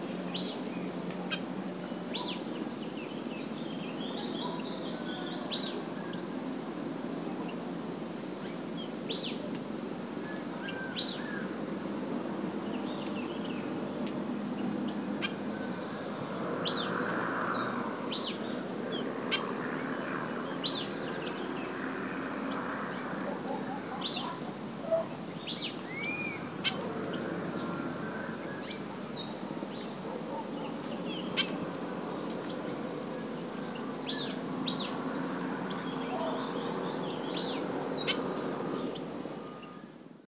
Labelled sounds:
Golden-rumped Euphonia (Chlorophonia cyanocephala)
- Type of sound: call